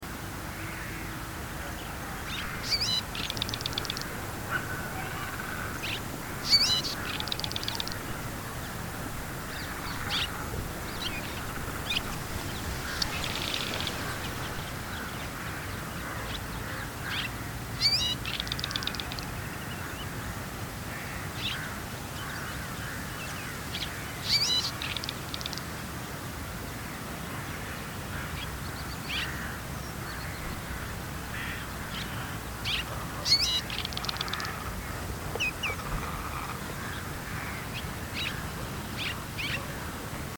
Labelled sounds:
Red-rumped Swallow (Cecropis daurica)
- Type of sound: song
- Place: Baga Fields, Goa, India
- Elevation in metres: 3
- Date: 2010-01-08
- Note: bird was perched on an electricity wire